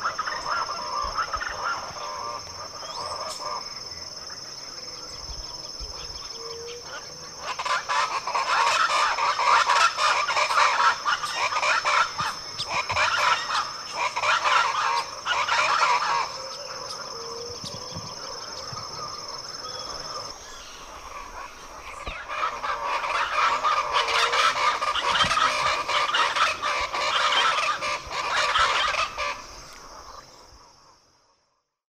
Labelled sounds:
Rufous-vented Chachalaca (Ortalis ruficauda)
- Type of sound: Song-terr. sounds